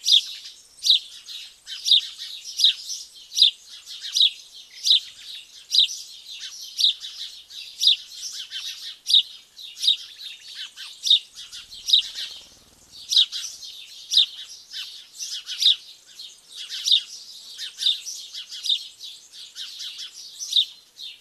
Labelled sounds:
House Sparrow (Passer domesticus)